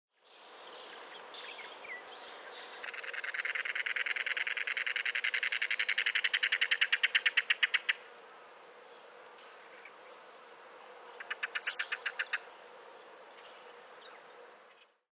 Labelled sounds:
Cactus Wren (Campylorhynchus brunneicapillus)
- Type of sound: call
- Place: Pinnacles Trail, Big Bend NP, Brewster Co. TX, United States
- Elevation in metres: 1700
- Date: 2011-06-20 18:46